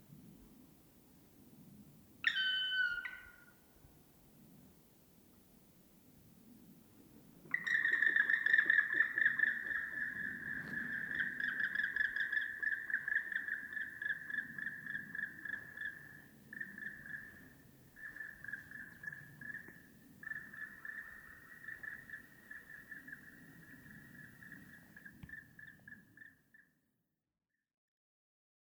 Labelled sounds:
Black Woodpecker (Dryocopus martius)
- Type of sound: call